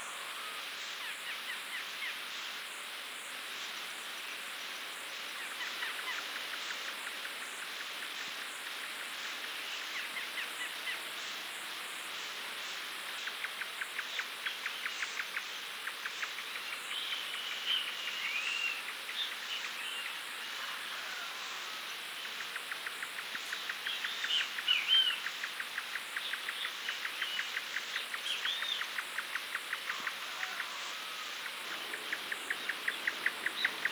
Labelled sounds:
Serra Antwren (Formicivora serrana)
- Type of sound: call, song
- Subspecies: littoralis
- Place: Praia de Massambaba, Araruama, Rio de Janeiro, Brazil
- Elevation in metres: 5
- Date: 1997-02-10 6:20
- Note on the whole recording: DCB 154-1